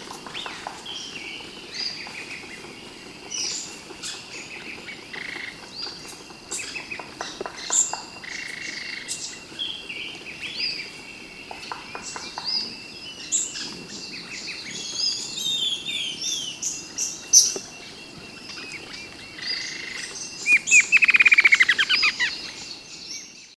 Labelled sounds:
Rufous-margined Antwren (Herpsilochmus rufimarginatus)
- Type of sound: song